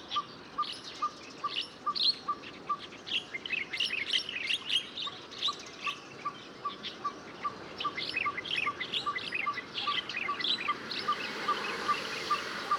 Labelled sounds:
White-breasted Waterhen (Amaurornis phoenicurus)
- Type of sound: call